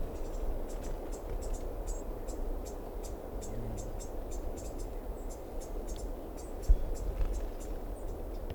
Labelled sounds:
Cabanis's Wren (Cantorchilus modestus)
- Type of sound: call
- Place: Cayo; Mountain Pine Ridge Forest Reserve, Cooma Cairn Road, Belize
- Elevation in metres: 535
- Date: 2016-05-11 10:30
- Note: Sparse, open pine forest with dense understory. Same pair as XC319019, XC319020, XC319021, XC319023, XC319025. Field Number: BZ2016 JRS 054